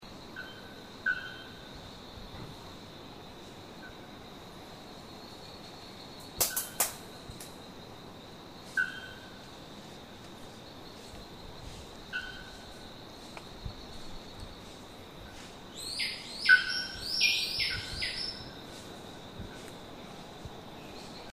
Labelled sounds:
Cinnamon-vented Piha (Lipaugus lanioides)
- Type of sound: song
- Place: Brasil/RJ/Angra dos Reis/Ilha grande/redes ECOAVES, Brazil
- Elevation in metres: 220
- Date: 2012-07-13 16:34